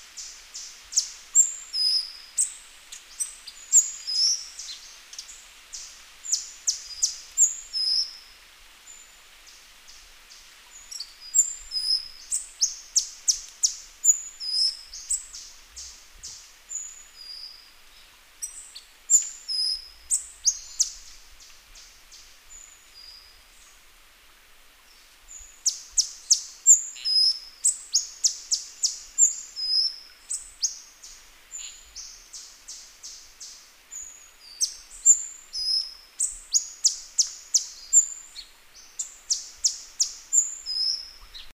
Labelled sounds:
Scaly-breasted Hummingbird (Phaeochroa cuvierii)
- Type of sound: song